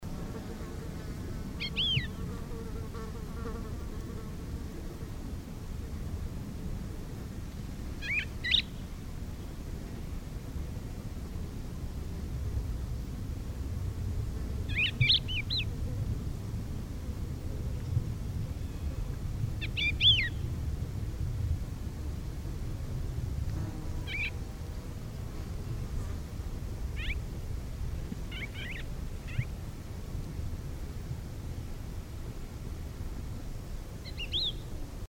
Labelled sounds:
Thekla's Lark (Galerida theklae)
- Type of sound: flight call, song
- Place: Aguaviva de la Vega, Soria, Castilla y León, Spain
- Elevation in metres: 950
- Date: 2020-08-08 08:00